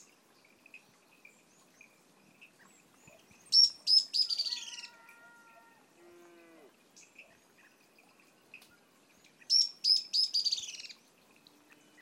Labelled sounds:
Line-cheeked Spinetail (Cranioleuca antisiensis)
- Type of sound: song